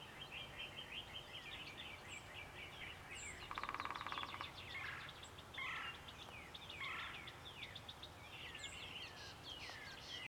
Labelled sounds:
Red-bellied Woodpecker (Melanerpes carolinus)
- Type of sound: call, drumming
- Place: Hephzibah, Richmond, Georgia, United States
- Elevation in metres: 120
- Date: 2012-03-12 07:00
- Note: One bird drumming on an electricity pole, another a distance away calling